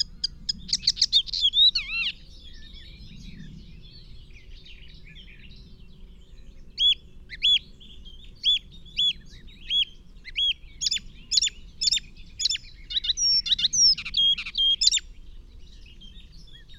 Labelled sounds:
Icterine Warbler (Hippolais icterina)
- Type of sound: song